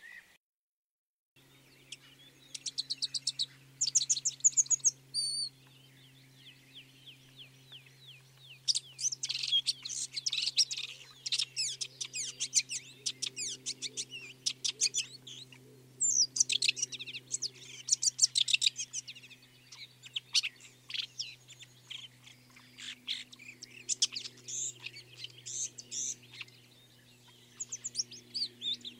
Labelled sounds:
Red-backed Shrike (Lanius collurio)